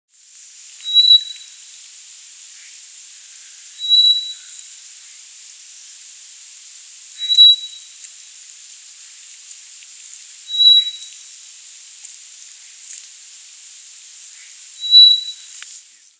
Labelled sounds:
Black-collared Jay (Cyanolyca armillata)
- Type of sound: call
- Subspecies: quindiuna
- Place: Tenerife, Valle del Cauca, Colombia
- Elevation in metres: 2800
- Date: 2020-11-18 10:30